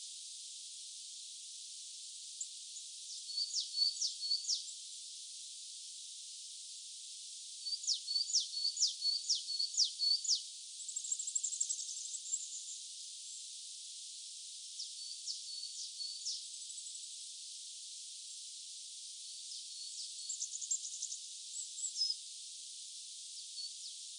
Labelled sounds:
Coal Tit (Periparus ater)